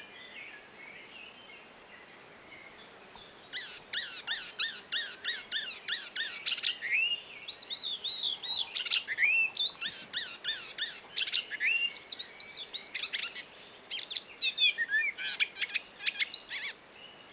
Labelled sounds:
Icterine Warbler (Hippolais icterina)
- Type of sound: song